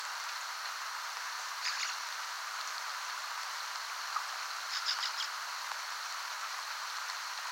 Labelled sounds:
Ring Ouzel (Turdus torquatus)
- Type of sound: nocturnal flight call
- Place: Nationalparkzentrum Wattenmeer (near Cuxhaven), Niedersachsen, Germany
- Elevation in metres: 10
- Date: 2023-10-08 02:00